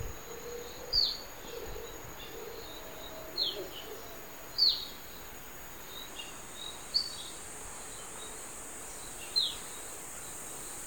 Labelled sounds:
Dot-winged Antwren (Microrhopias quixensis)
- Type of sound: call
- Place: Bahía Drake, Provincia de Puntarenas, Costa Rica
- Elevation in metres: 20
- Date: 2020-01-21 09:00
- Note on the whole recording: also Howler Monkeys